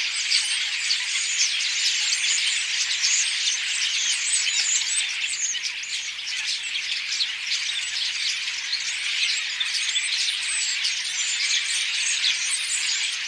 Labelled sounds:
Common Starling (Sturnus vulgaris)
- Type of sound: song